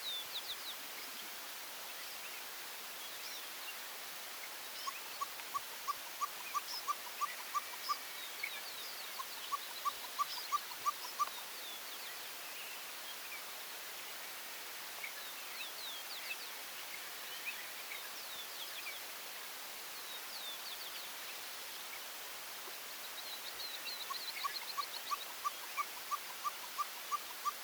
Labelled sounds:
Least Seedsnipe (Thinocorus rumicivorus)
- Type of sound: call